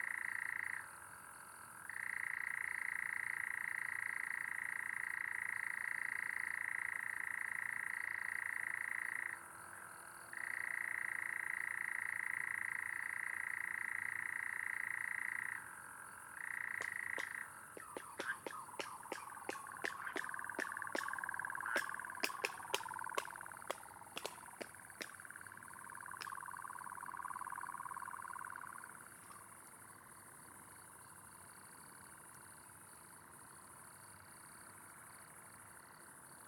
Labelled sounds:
European Nightjar (Caprimulgus europaeus)
- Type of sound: duet, song
- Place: Arrondissement de Saint-Jean-d'Angély (near Bords), Charente-Maritime, Nouvelle-Aquitaine, France
- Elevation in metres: 20
- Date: 2022-07-10 22:30